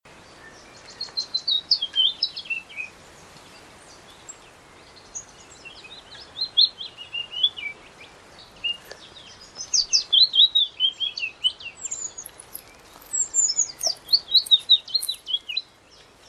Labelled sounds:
Willow Warbler (Phylloscopus trochilus)
- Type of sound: song
- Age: adult
- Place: Arrondissement de Guingamp (near Pléhédel), Côtes-d'Armor, Brittany, France
- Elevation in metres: 100
- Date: 2021-04-03 10:00